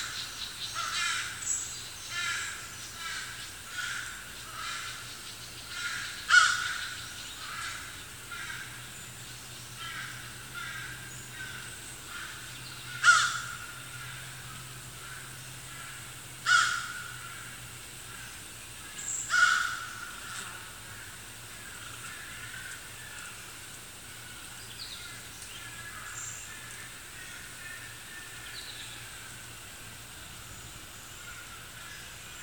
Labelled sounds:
American Crow (Corvus brachyrhynchos)
- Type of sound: call